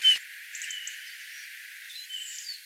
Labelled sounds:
Eurasian Bullfinch (Pyrrhula pyrrhula)
- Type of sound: call
- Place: Westbroek, De Bilt, Utrecht, Netherlands
- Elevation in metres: 0
- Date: 2014-12-16 14:00
- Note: Combination of two recordings